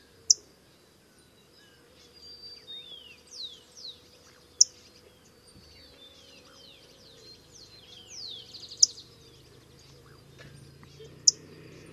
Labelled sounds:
Piura Chat-Tyrant (Ochthoeca piurae)
- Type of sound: call
- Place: Porculla Pass, Peru
- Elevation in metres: 1800
- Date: 2015-07-04 08:00
- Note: agitated response to Peruvian Pygmy-Owl immitation